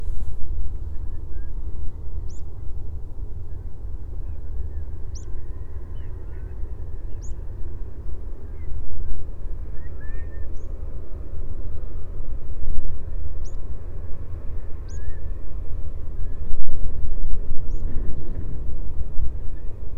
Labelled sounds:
European Rock Pipit (Anthus petrosus)
- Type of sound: flight call
- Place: Tzummarum, Waadhoeke, Friesland, Netherlands
- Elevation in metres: 0
- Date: 2023-11-22 08:30
- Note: Migratory bird, towards SW